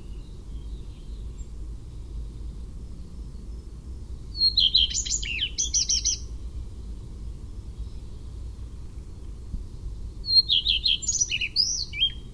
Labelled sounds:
Common Redstart (Phoenicurus phoenicurus)